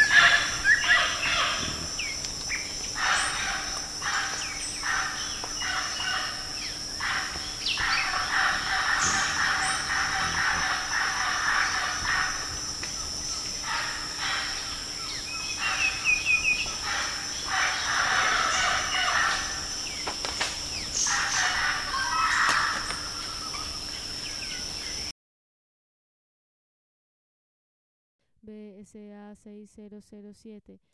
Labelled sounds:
Southern Mealy Amazon (Amazona farinosa)